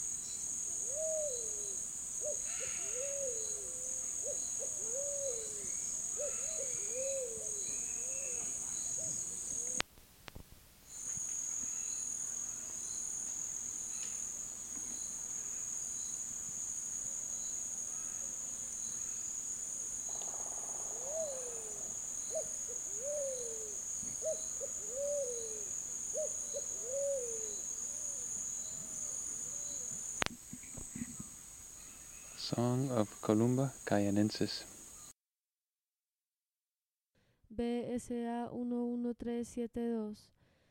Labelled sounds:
Pale-vented Pigeon (Patagioenas cayennensis)
- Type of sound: song